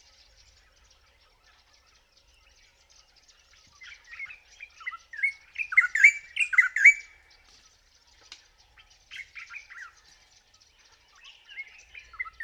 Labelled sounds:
White-browed Robin-Chat (Cossypha heuglini)
- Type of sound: song